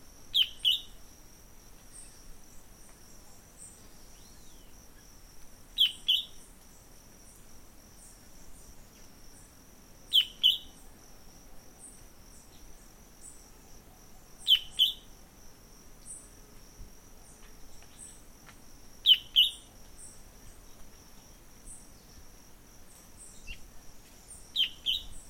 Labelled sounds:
Ferruginous Antbird (Drymophila ferruginea)
- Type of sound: song
- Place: Corujas, Guapimirim, Rio de Janeiro, Brazil
- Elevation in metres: 400
- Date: 2017-03-26 10:40